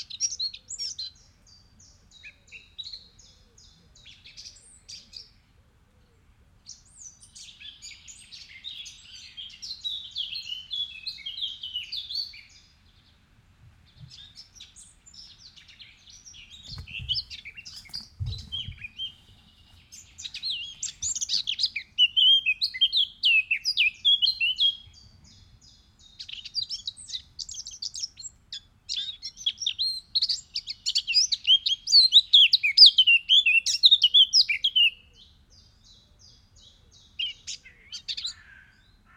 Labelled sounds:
Eurasian Blackcap (Sylvia atricapilla)
- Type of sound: song